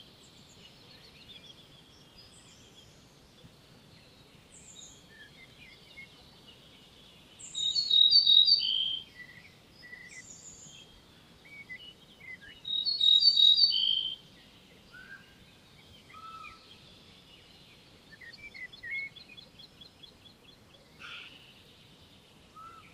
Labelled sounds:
Ortolan Bunting (Emberiza hortulana)
- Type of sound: song